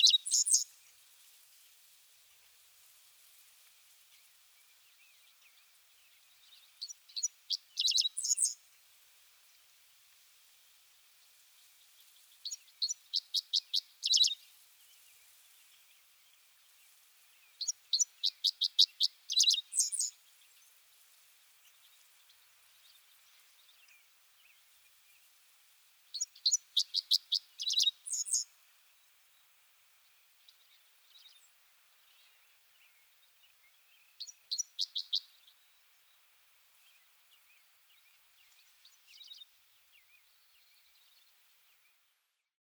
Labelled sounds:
Dickcissel (Spiza americana)
- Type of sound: song